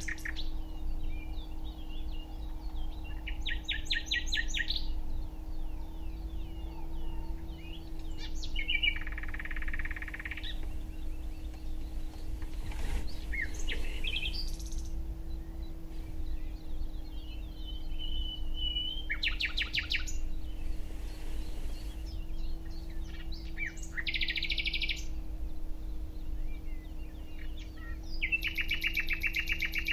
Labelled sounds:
Common Nightingale (Luscinia megarhynchos)
- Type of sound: song